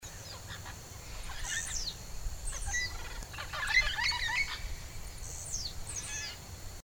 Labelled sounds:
Orange-winged Amazon (Amazona amazonica)
- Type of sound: call
- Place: Finca San Jorge, Morelia/Caquetá, Colombia
- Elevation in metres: 240
- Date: 2021-08-01 07:30
- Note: vocalización sobre rivera de rio, bosque ripario